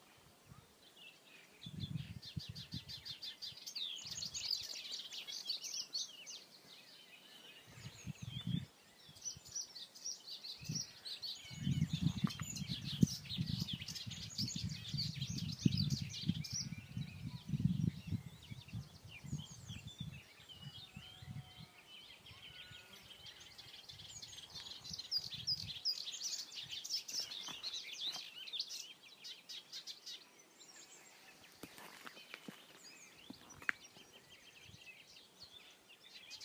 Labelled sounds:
Melodious Warbler (Hippolais polyglotta)
- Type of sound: song
- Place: Heol Senni, Maescar, Powys, Wales, United Kingdom
- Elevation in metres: 240
- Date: 2015-06-23 09:50